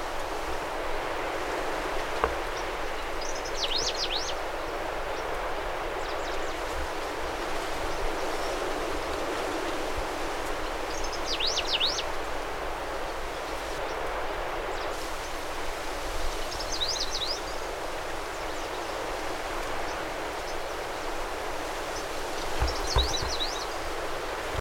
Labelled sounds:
Styan's Grasshopper Warbler (Helopsaltes pleskei)
- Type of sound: song